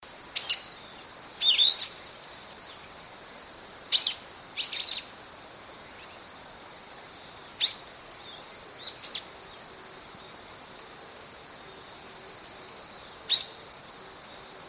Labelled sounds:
Brown-eared Bulbul (Hypsipetes amaurotis)
- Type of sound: call
- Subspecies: amaurotis
- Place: Yesan-gun, Chungcheongnam-do, South Korea
- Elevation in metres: 220
- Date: 2014-09-08 08:00